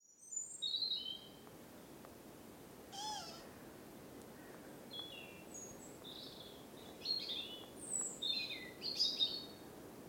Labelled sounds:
Long-eared Owl (Asio otus)
- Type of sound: call
- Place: Hoorn Terschelling, Terschelling, Friesland, Netherlands
- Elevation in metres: 10
- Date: 2020-05-18 22:05
- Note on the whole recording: Same bird as XC561079, but recorded earlier in the night. Probably a calling female, but call slightly higher pitched than usually recorded. Bird not seen, but saw a second bird approaching after a while